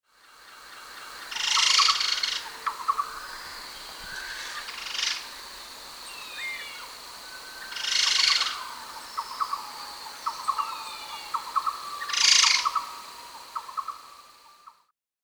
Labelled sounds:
White-cheeked Laughingthrush (Pterorhinus vassali)
- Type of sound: call
- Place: Deo Nui San, Vietnam
- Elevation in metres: 1300